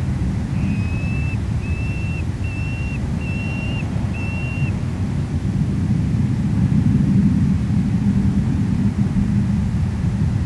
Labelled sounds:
Peregrine Falcon (Falco peregrinus)
- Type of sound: flight call